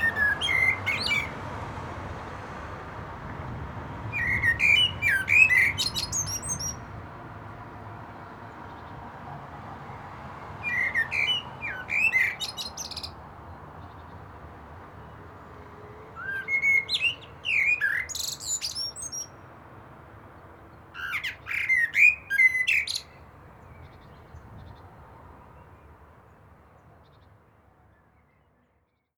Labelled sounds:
Common Blackbird (Turdus merula)
- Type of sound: song